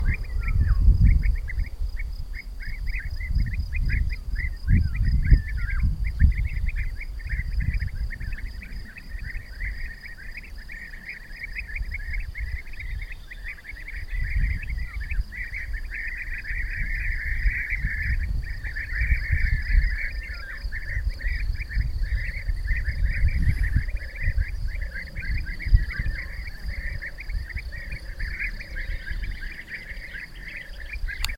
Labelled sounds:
European Bee-eater (Merops apiaster)
- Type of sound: flight call
- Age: adult
- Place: Kiskőrös, Ökördi, Hungary
- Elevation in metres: 90
- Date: 2023-05-21 10:00
- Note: Flying birds near the colony